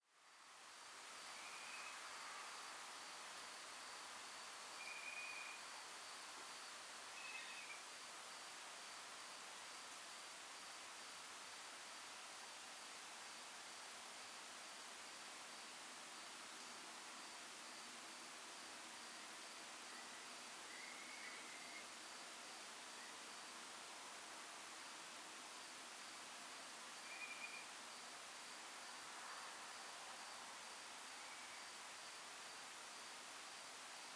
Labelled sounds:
Eurasian Whimbrel (Numenius phaeopus)
- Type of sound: flight call, nocturnal flight call
- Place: Tarnos, Landes, Nouvelle-Aquitaine, France
- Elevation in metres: 40
- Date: 2019-08-19 01:00
- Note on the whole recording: Filters use : high pass filter : 1000 kHz - 12 dB, amplify : 15dB, fade in, fade out